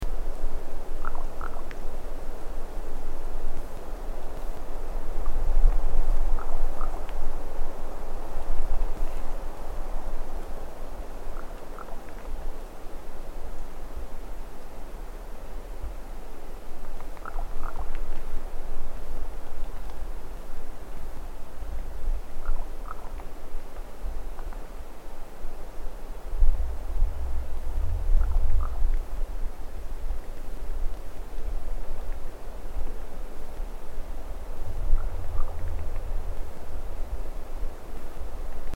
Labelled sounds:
Northern Raven (Corvus corax)
- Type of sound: call
- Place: FR 42B, East Turkey Creek Rd, Chiricahuas, Cochise County, Arizona, United States
- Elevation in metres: 1900
- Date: 2014-01-01 10:25
- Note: Funny croaks from a bird rising on a thermal high above. Habitat is shaded pine forest in a canyon